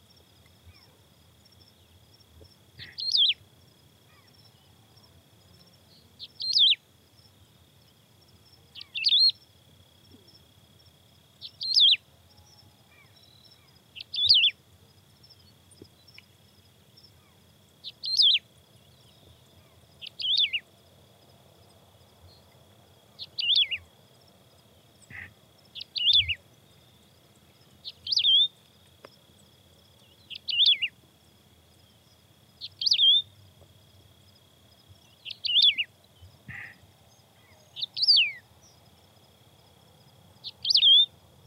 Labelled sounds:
Wedge-tailed Grass Finch (Emberizoides herbicola)
- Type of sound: song